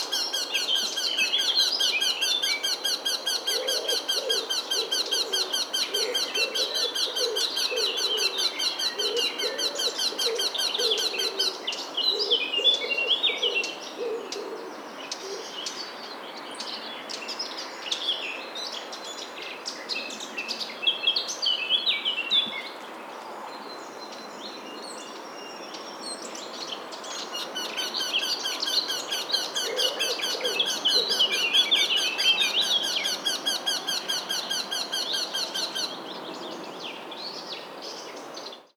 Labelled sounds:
Eurasian Wryneck (Jynx torquilla)
- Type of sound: song